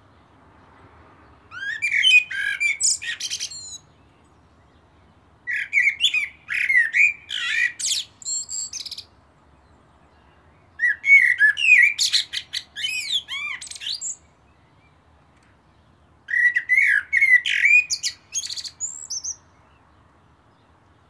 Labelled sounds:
Common Blackbird (Turdus merula)
- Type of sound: song